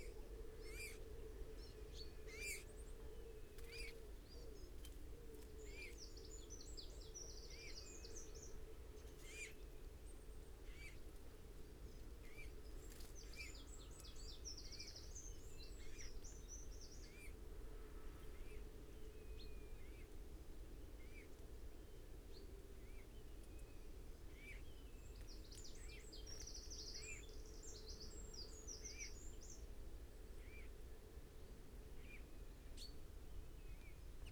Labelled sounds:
Eurasian Bullfinch (Pyrrhula pyrrhula)
- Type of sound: call
- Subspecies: europaea
- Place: Ryedale District (near West Lutton), North Yorkshire, England, United Kingdom
- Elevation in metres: 90
- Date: 2021-08-18 07:40